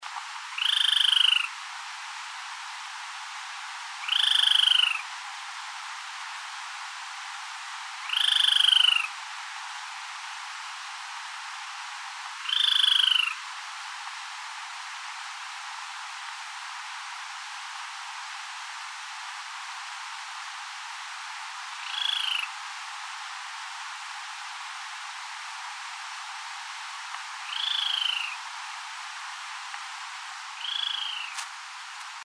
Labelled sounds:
Pale-bellied Tapaculo (Scytalopus griseicollis)
- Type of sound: call
- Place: Finca La Pajita, vereda Bucaré, Suratá, Santander, N7.17'39'', W72.55'54'', Colombia
- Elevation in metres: 3300
- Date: 2006-07-18 07:33